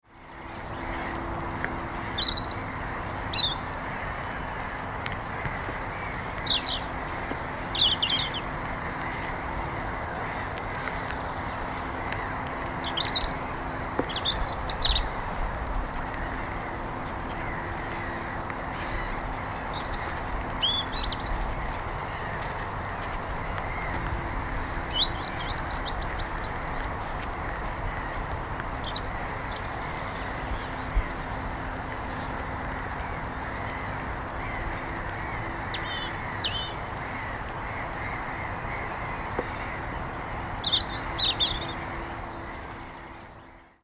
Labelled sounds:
European Robin (Erithacus rubecula)
- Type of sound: song
- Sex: male
- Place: Suomenoja, Espoo, Uusimaa, Finland
- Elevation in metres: 0
- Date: 2016-04-09 15:48